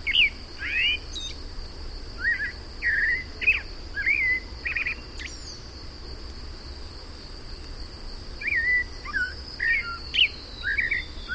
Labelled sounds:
Rufous-backed Thrush (Turdus rufopalliatus)
- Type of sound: song